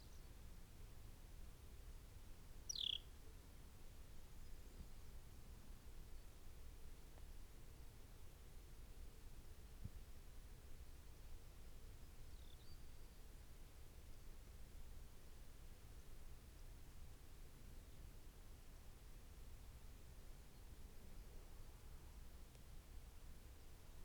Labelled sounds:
Eurasian Skylark (Alauda arvensis)
- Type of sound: call, flight call
- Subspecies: arvensis
- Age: adult
- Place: Ryedale District (near West Lutton), North Yorkshire, England, United Kingdom
- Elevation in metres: 120
- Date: 2021-07-20 07:13
- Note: Skylark call ... trill ... dpa 4060s in parabolic to MixPre3 ... not edited ... background noise